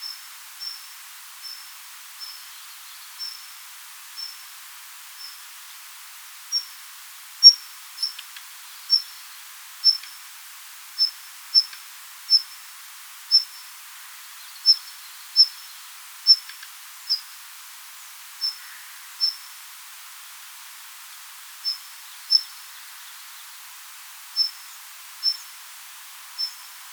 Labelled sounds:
Daurian Redstart (Phoenicurus auroreus)
- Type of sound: call